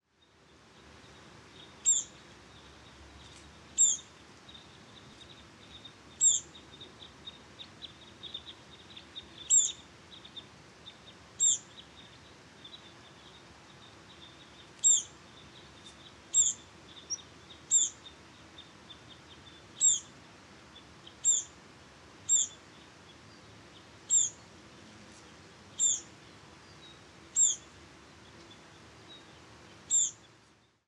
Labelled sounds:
Parrot Crossbill (Loxia pytyopsittacus)
- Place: Kåddis, Umeå, Västerbottens län, Sweden
- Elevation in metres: 60
- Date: 2023-07-23 16:30
- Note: SNR 29dB (ISO/ITU). Call type N21